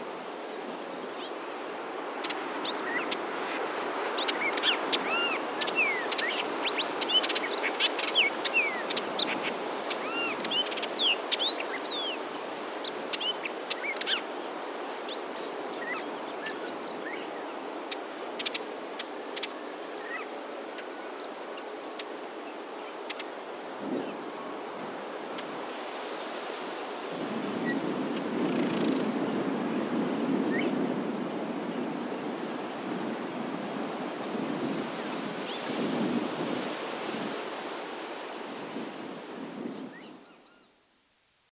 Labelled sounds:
Hooded Oriole (Icterus cucullatus)